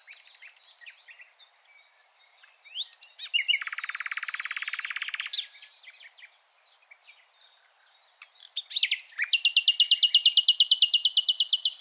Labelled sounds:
Common Nightingale (Luscinia megarhynchos)
- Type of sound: song